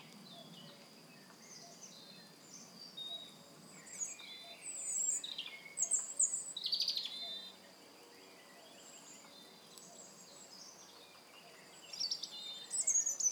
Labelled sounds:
European Robin (Erithacus rubecula)
- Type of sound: song